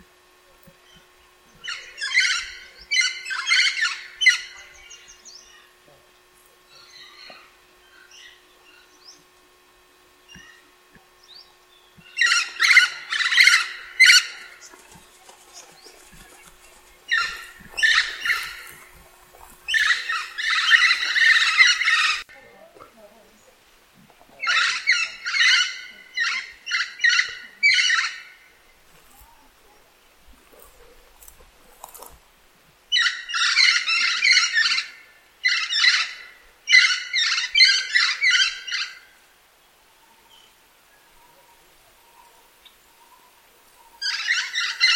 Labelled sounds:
Great Slaty Woodpecker (Mulleripicus pulverulentus)
- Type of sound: call, song
- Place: Tmat Boey, Preah Vihear Province, Cambodia
- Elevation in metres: 70
- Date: 2015-02-08 08:00